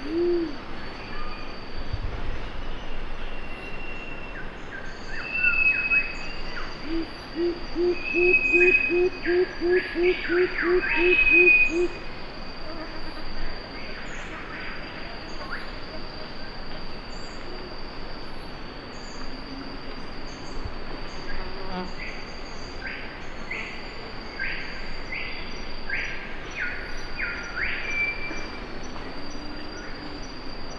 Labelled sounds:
Superb Fruit Dove (Ptilinopus superbus)
- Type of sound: song